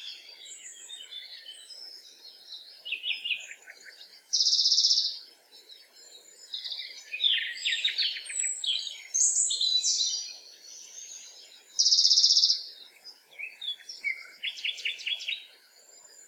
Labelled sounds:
Eastern Bonelli's Warbler (Phylloscopus orientalis)
- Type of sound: song